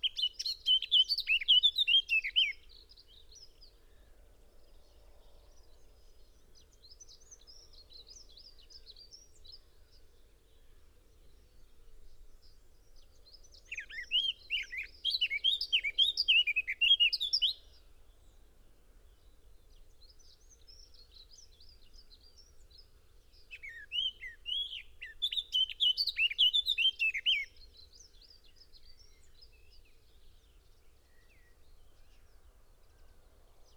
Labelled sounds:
Eurasian Blackcap (Sylvia atricapilla)
- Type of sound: song